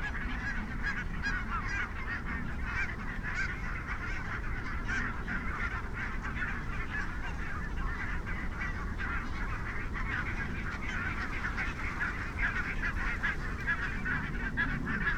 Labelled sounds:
Barnacle Goose (Branta leucopsis)